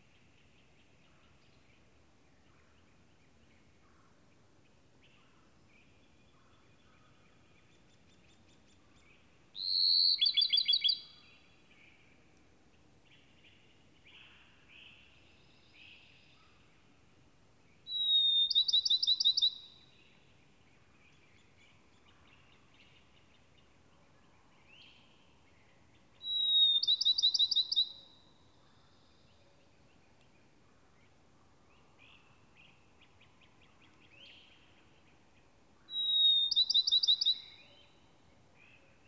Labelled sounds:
Bachman's Sparrow (Peucaea aestivalis)
- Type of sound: song